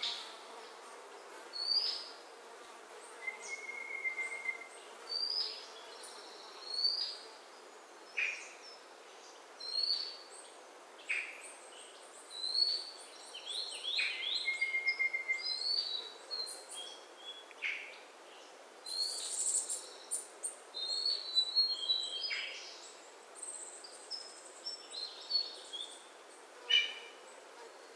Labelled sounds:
Lady Amherst's Pheasant (Chrysolophus amherstiae)